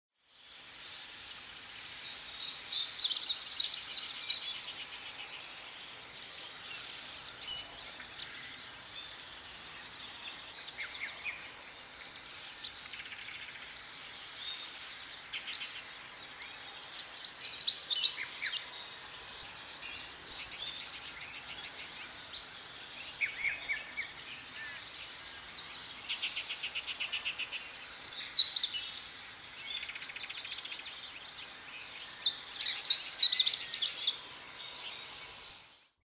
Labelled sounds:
Nashville Warbler (Leiothlypis ruficapilla)
- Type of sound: call, song
- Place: Bird and Butterfly Garden, Tijuana River Valley Regional Park, San Diego Co, California, United States
- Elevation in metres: 10
- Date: 2020-04-21 06:55